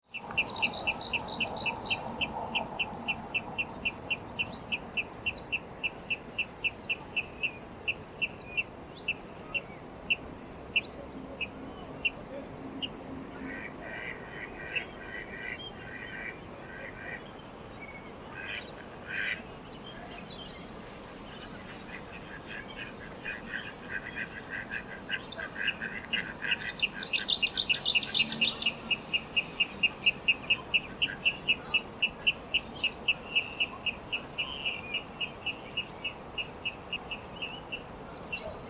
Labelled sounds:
Water Rail (Rallus aquaticus)
- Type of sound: call
- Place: Estuário do Âncora, Caminha, Viana do Castelo, Portugal
- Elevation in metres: 0
- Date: 2024-02-02 17:44